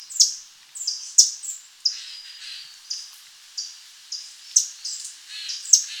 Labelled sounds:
Worm-eating Warbler (Helmitheros vermivorum)
- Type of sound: call
- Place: Chemuyil predio el venado Tulum, Quintana Roo, Mexico
- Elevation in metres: 10
- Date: 2018-12-04 09:00